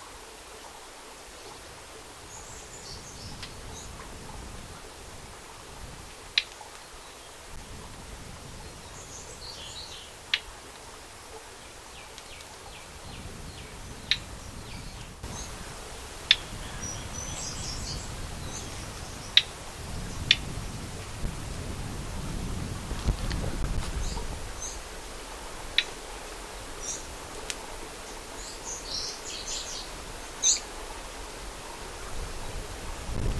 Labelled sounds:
Indian Blue Robin (Larvivora brunnea)
- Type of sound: song